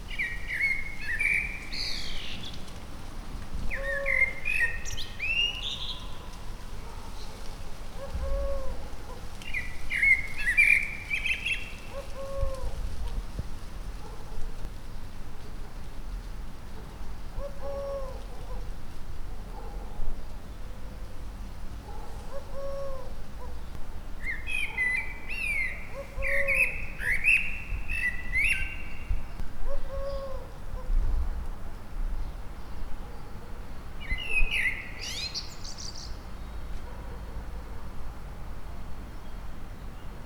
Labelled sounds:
Common Blackbird (Turdus merula)
- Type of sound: song